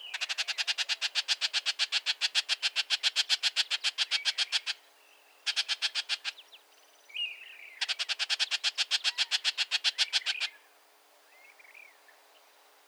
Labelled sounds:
Bullock's Oriole (Icterus bullockii)